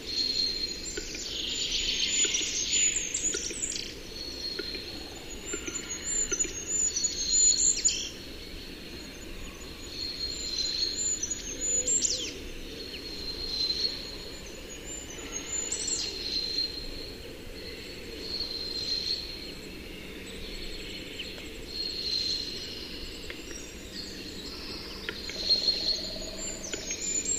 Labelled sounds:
Western Capercaillie (Tetrao urogallus)
- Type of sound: song